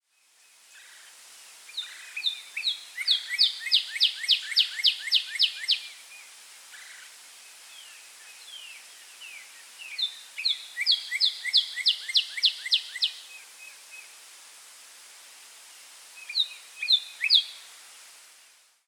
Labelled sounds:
Northern Cardinal (Cardinalis cardinalis)
- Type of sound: song
- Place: Saint Augustine Beach, St. Johns County, Florida, United States
- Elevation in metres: 2
- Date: 2016-04-25 06:54
- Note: Natural song from the canopy of a tree